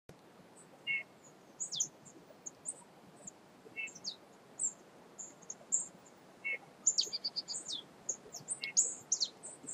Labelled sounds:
Eurasian Bullfinch (Pyrrhula pyrrhula)
- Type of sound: call
- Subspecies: pyrrhula
- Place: Oder-Spree (near Storkow (Mark)), Brandenburg, Germany
- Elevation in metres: 40
- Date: 2015-11-11 08:30